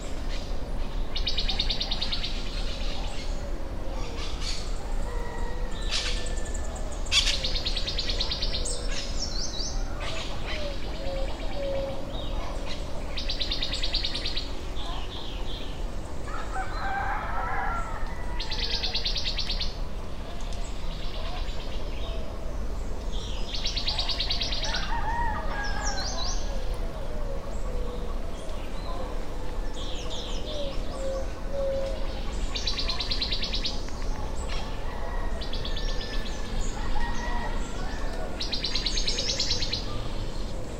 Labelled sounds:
San Andres Vireo (Vireo caribaeus)
- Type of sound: song